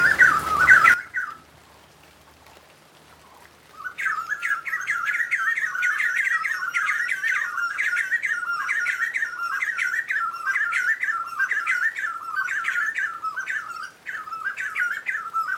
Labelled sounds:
Black-breasted Wood Quail (Odontophorus leucolaemus)
- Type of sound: call, song, subsong
- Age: adult, juvenile
- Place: Alajuela, Alajuela Province, Costa Rica
- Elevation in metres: 1300
- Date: 2020-11-29 14:00